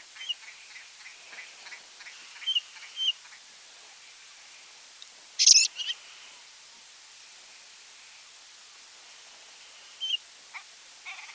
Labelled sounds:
Ring Ouzel (Turdus torquatus)
- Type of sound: song